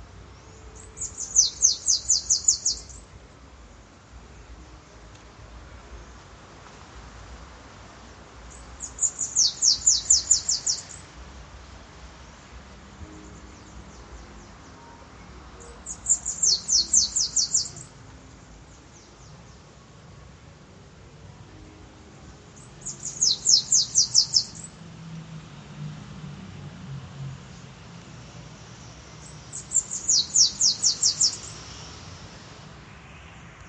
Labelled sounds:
Bananaquit (Coereba flaveola)
- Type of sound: song